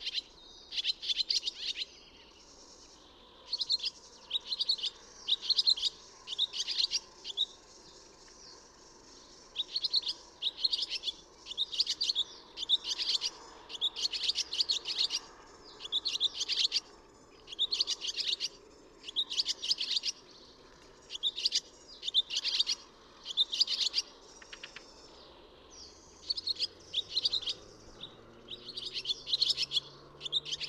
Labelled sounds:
Barn Swallow (Hirundo rustica)
- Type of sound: song